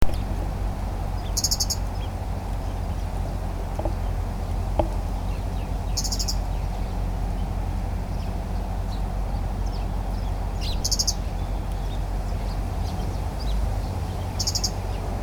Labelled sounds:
Asian Brown Flycatcher (Muscicapa dauurica)
- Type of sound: call
- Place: Al Gharbia, Abu Dhabi, United Arab Emirates
- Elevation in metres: 0
- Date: 2023-01-01 10:00